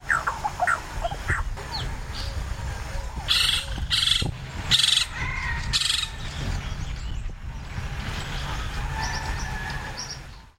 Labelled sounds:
Red-crowned Woodpecker (Melanerpes rubricapillus)
- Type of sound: song
- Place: Los Llanos, Apure, Venezuela
- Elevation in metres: 90
- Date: 2008-04-30 00:00